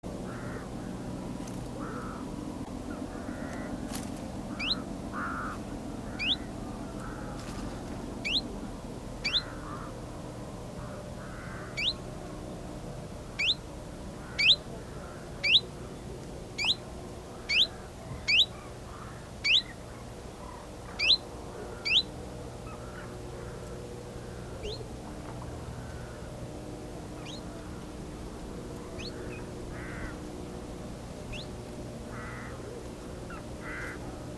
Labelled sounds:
Common Chiffchaff (Phylloscopus collybita)
- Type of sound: call
- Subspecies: abietinus
- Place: Mumra, Ikryaninsky District, Astrakhan Oblast, Russian Federation
- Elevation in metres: -30
- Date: 2021-10-01 08:00